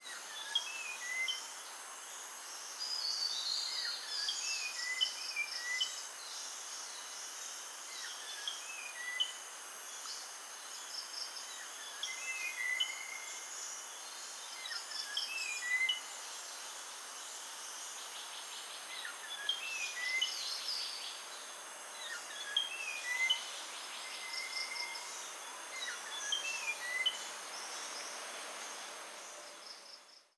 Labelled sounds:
Spotted Fantail (Rhipidura perlata)
- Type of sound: song
- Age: adult
- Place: Mersing (near Jementah), Johor, Malaysia
- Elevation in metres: 50
- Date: 2022-07-31 07:30